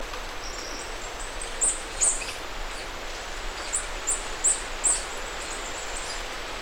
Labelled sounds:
Double-banded Greytail (Xenerpestes minlosi)
- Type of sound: call
- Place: Darien El Real, Panama
- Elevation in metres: 300
- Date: 1995-04-15 00:16
- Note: ID certainty 70%. (Archiv. tape 28 side A track 2 seq. C)